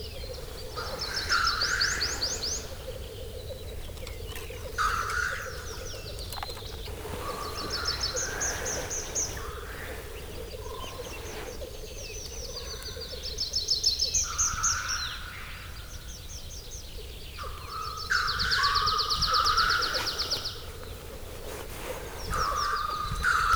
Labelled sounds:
Black Grouse (Lyrurus tetrix)
- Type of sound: song